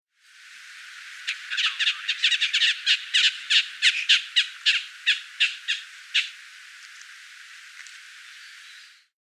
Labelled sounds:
Colombian Mountain Grackle (Macroagelaius subalaris)
- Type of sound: call
- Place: Onzaga road near Soata, Boyaca, Colombia
- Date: 2010-01-07 09:15